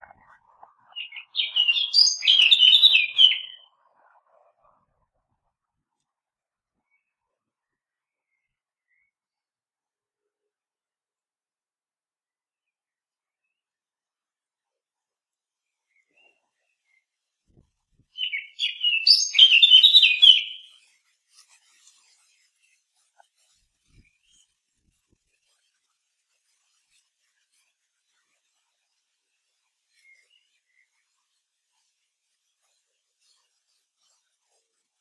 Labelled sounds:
Eurasian Blackcap (Sylvia atricapilla)
- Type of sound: song
- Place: Woluwe-Saint-Pierre, Bruxelles, Belgium
- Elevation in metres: 50
- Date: 2015-07-19 14:30